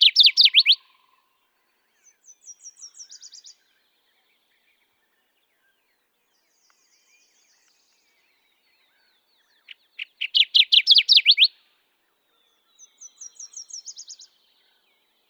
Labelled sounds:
Kirtland's Warbler (Setophaga kirtlandii)
- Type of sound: song